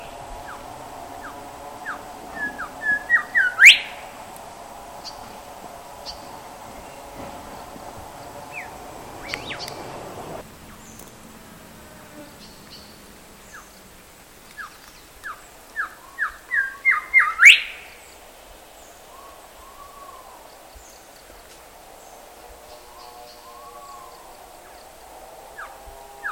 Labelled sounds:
Black-chinned Whistler (Pachycephala mentalis)
- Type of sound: call, song
- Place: Weda, Central Halmahera, North Maluku, Indonesia
- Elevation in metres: 80
- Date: 2015-10-24 09:00